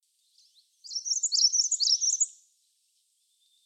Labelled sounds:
Davison's Leaf Warbler (Phylloscopus intensior)
- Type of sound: song
- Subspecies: muleyitensis
- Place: Doi Ang Khang, North Western Thailand, Thailand
- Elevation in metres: 1400
- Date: 2015-02-16 09:30